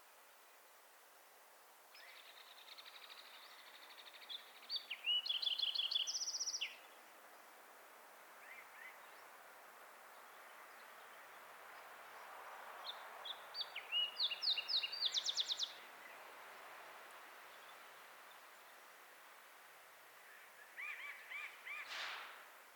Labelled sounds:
Thick-billed Fox Sparrow (Passerella megarhyncha)
- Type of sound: song